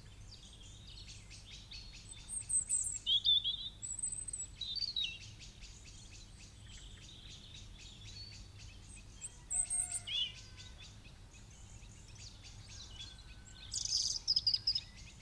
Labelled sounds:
European Robin (Erithacus rubecula)